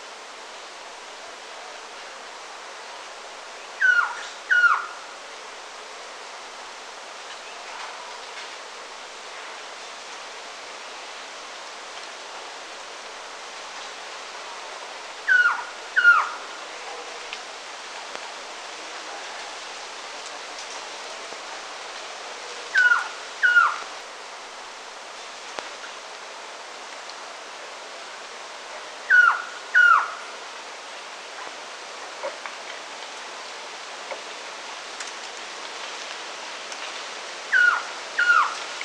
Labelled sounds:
Collared Trogon (Trogon collaris)
- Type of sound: song